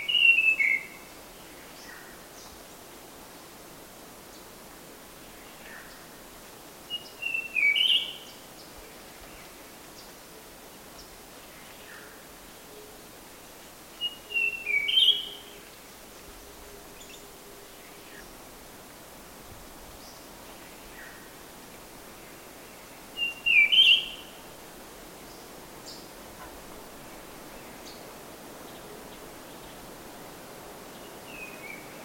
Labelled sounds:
Olive-flanked Ground Robin (Cossypha anomala)
- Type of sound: song